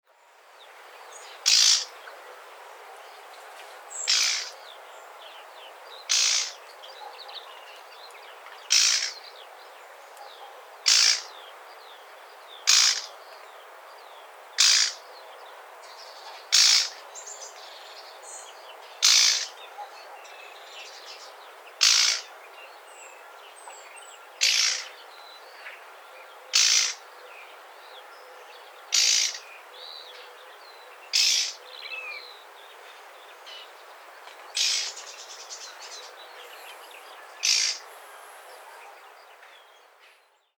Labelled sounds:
Marsh Warbler (Acrocephalus palustris)
- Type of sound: alarm call
- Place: Mława, mławski, mazowieckie, Poland
- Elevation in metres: 130
- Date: 2015-07-14 08:30